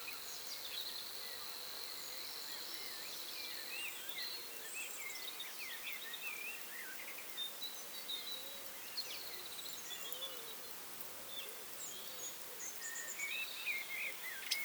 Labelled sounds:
Savi's Warbler (Locustella luscinioides)